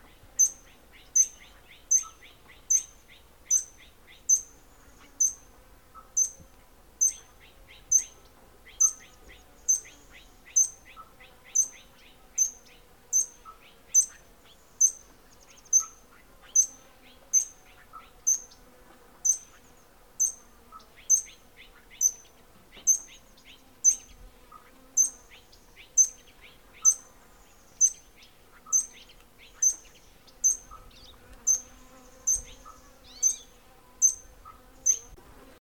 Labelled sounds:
Blue-throated Mountaingem (Lampornis clemenciae)
- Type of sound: song